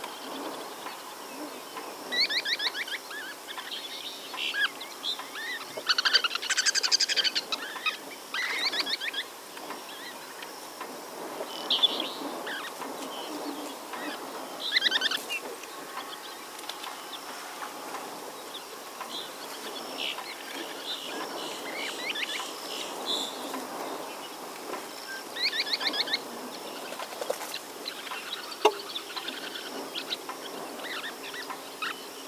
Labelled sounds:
Semipalmated Sandpiper (Calidris pusilla)
- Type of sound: call, feeding calls
- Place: E of Sabine River Bridge, Cameron Par., LA, United States
- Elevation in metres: 1
- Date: 2011-05-05 19:00